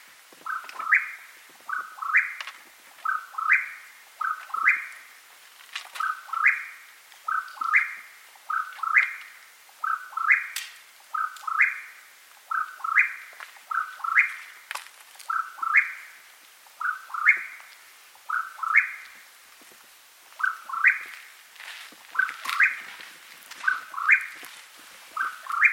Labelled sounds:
Mexican Whip-poor-will (Antrostomus arizonae)
- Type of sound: song
- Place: Mount Lemmon, Pima County, Arizona, United States
- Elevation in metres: 1800
- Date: 2019-05-01 19:30